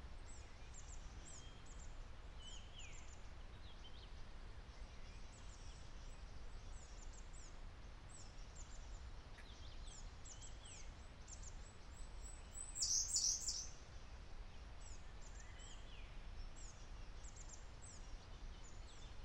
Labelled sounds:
Indian Blue Robin (Larvivora brunnea)
- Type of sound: song
- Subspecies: brunnea
- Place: Aba Zangzuqiangzuzizhizhou, Sichuan Sheng, China
- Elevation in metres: 2300
- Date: 2016-05-28 11:00
- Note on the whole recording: Occasional snatches of song from an adult male in roadside, relatively scrubby forest